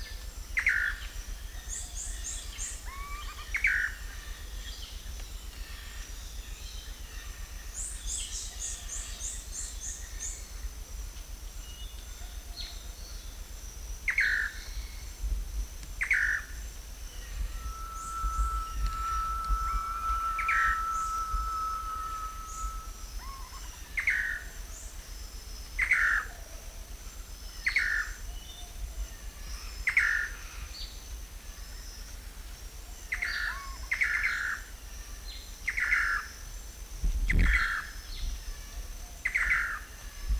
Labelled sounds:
Brazilian Tinamou (Crypturellus strigulosus)
- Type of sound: song